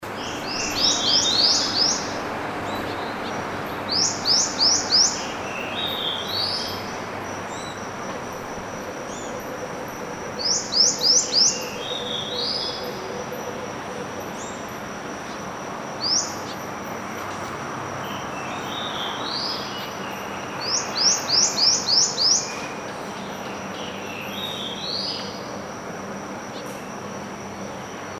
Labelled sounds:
Olive-backed Sunbird (Cinnyris jugularis)
- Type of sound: call
- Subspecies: flammaxillaris
- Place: Pakarung Guest House, Muang Phetchaburi, Thailand
- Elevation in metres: 2
- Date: 2012-01-23